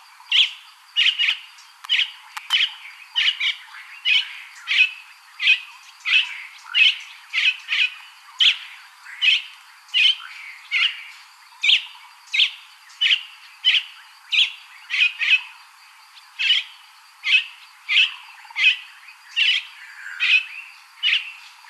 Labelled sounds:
Violet-backed Starling (Cinnyricinclus leucogaster)